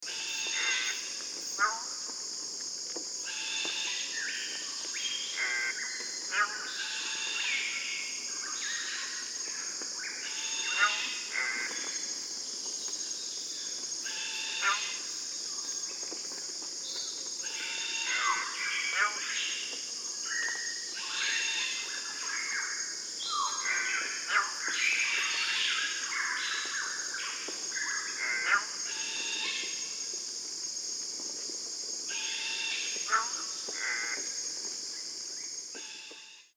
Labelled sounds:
Yellow-faced Myna (Mino dumontii)
- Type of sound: call
- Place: Waigeo, Raja Ampat Islands, West Papua, Indonesia
- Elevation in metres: 750
- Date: 2014-12-27 08:37